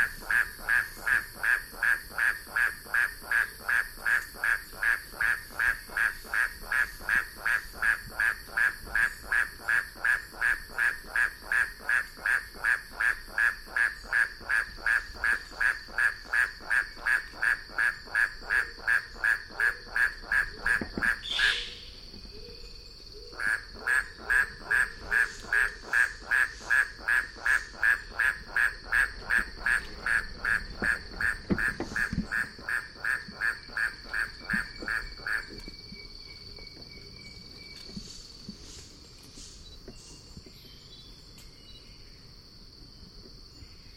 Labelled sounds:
White-striped Forest Rail (Rallicula leucospila)
- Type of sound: call